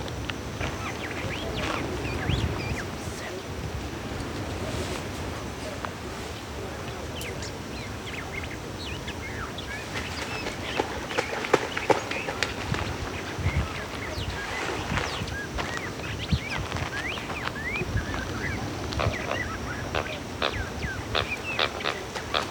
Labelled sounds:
Grey Thrasher (Toxostoma cinereum)
- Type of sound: song